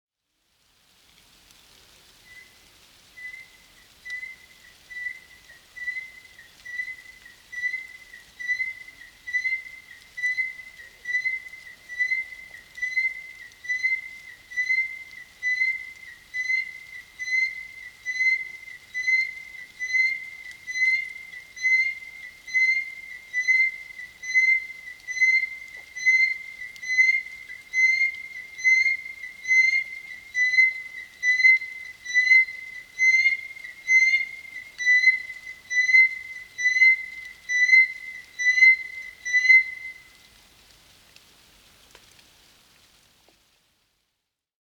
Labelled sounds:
Helmeted Guineafowl (Numida meleagris)
- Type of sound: song
- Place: Northern Tuli Game Reserve, Botswana
- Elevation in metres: 550
- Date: 2023-09-08 04:00